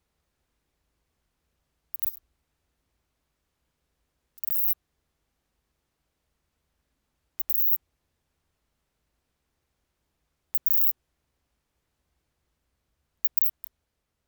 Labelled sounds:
Cyprian Plump Bush-cricket (Isophya mavromoustakisi)
- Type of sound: calling song
- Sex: male
- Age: adult
- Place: Mt. Troodos near Xandria, 2013-06-11 loc.1, Cyprus
- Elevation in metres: 1350
- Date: 2013-06-17 21:42
- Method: studio recording
- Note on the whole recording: Male A